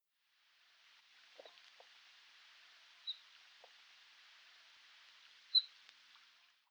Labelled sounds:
Ortolan Bunting (Emberiza hortulana)
- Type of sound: flight call
- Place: Oosterend Terschelling, Terschelling, Friesland, Netherlands
- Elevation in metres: 0
- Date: 2017-09-23 13:03
- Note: Seen but only briefly.. forked tail.. call would be described as "plik"